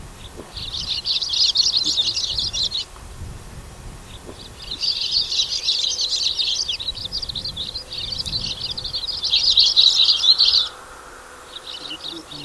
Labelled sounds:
Przevalski's Finch (Urocynchramus pylzowi)
- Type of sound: song